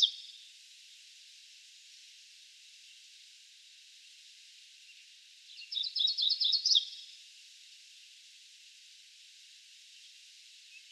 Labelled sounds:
MacGillivray's Warbler (Geothlypis tolmiei)
- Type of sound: song